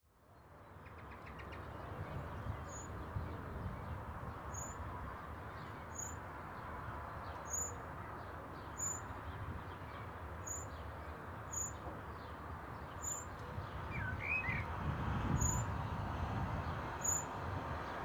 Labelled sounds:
Common Blackbird (Turdus merula)
- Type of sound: call, song
- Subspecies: merula
- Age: adult
- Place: Hochdorf / Enz, Baden-Württemberg, Germany
- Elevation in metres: 360
- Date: 2022-03-16 16:13